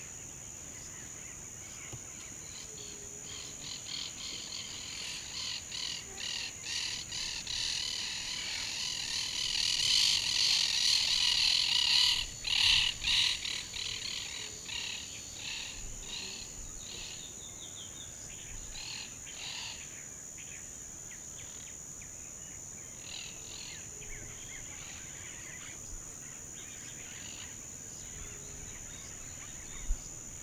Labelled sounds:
Monk Parakeet (Myiopsitta monachus)
- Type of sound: flight call, song
- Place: Carlos Pellegrini, Corrientes, Argentina
- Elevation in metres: 70
- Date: 2017-03-31 10:30